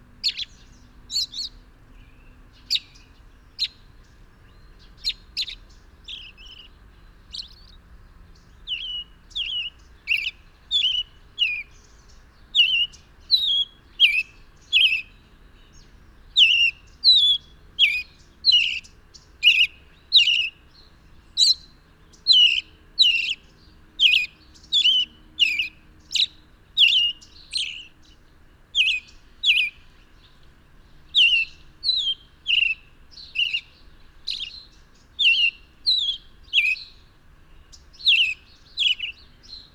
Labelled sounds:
American Robin (Turdus migratorius)